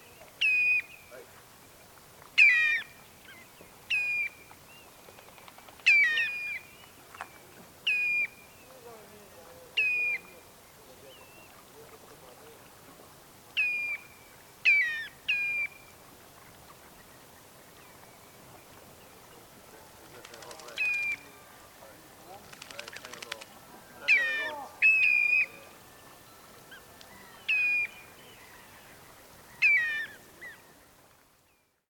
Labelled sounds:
Ruddy Turnstone (Arenaria interpres)
- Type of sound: call